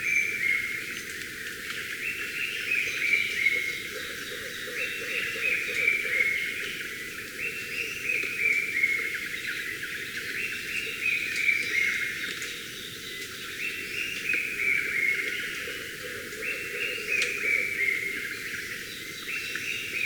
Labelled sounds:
Barred Long-tailed Cuckoo (Cercococcyx montanus)
- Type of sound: song